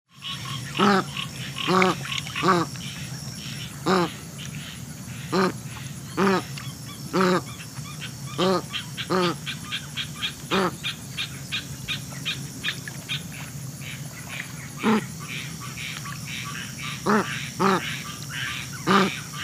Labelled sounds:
American White Ibis (Eudocimus albus)
- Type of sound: call, flight call
- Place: River Lakes Conservation Area near Viera, Brevard Co, Florida, United States
- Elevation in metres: 0
- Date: 2018-08-20 08:13
- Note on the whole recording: one walking and then flight at the end of recording